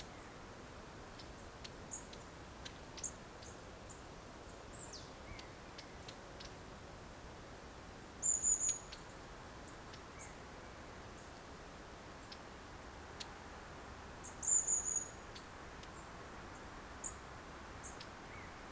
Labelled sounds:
Long-tailed Tit (Aegithalos caudatus)
- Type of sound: call